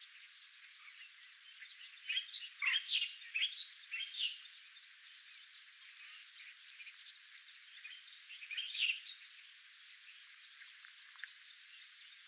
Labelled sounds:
Clamorous Reed Warbler (Acrocephalus stentoreus)
- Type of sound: song